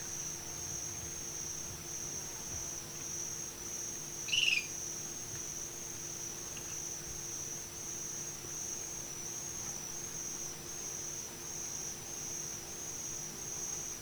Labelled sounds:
Cinnamon-breasted Tody-Tyrant (Hemitriccus cinnamomeipectus)
- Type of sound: song